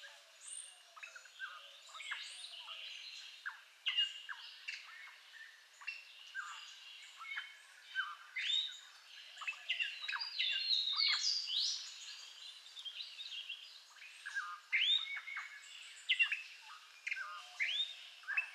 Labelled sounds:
Blue Mockingbird (Melanotis caerulescens)
- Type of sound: song